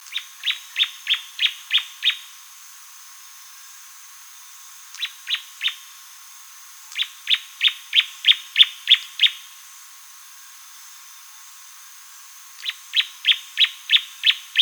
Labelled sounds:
Green-backed Camaroptera (Camaroptera brachyura)
- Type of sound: call, song
- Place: Ukami Forest, Udzungwa Mts, Iringa Region, Tanzania
- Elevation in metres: 1100
- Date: 2003-02-03
- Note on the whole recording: The typical 'bleating' call/song. I guess this a song but then a simple variant. The greenbacked form - from within forest